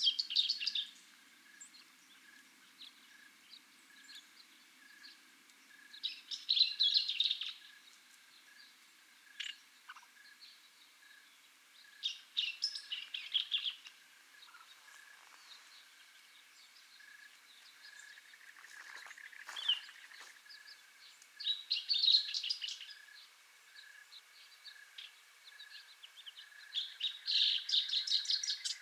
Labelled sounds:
Green-tailed Towhee (Pipilo chlorurus)
- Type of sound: song